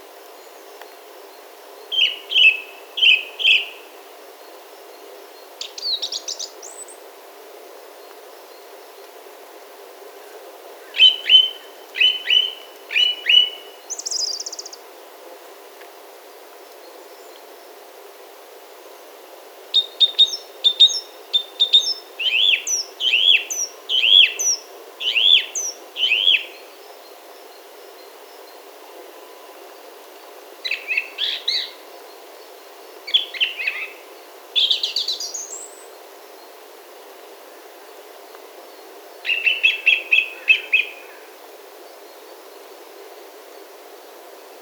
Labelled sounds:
Song Thrush (Turdus philomelos)
- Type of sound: song